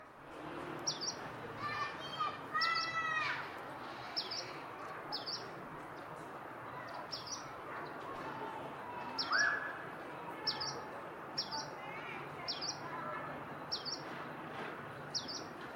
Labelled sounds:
Hume's Leaf Warbler (Phylloscopus humei)
- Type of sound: call
- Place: Minab, Hormozgan Province, Iran
- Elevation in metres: 40
- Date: 2019-02-06 17:00